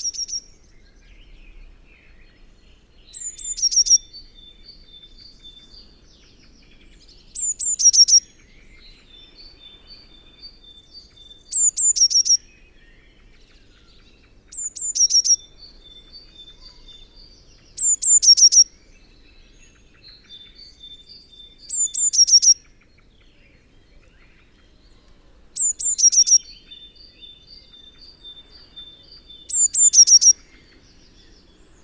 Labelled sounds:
Eurasian Blue Tit (Cyanistes caeruleus)
- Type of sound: song